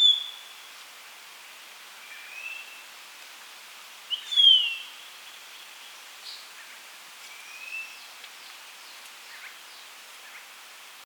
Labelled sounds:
Waller's Starling (Onychognathus walleri)
- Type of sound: call